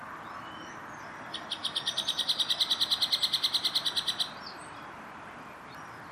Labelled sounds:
Little Woodpecker (Veniliornis passerinus)
- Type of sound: song
- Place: Parque Estadual Altamiro de Moura Pacheco, Goianápolis, Goiás, Brazil
- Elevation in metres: 800
- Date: 2022-08-19 6:34